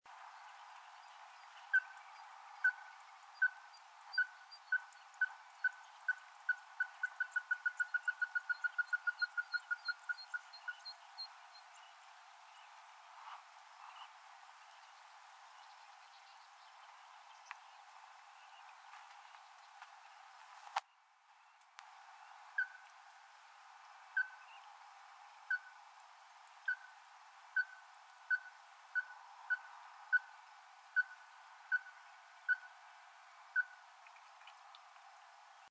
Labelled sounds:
Ruddy-breasted Crake (Zapornia fusca)
- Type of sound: song
- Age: adult
- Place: North Lake, Chongming Island, Shanghai, Shanghai, China
- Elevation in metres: 0
- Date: 2012-05-25 13:00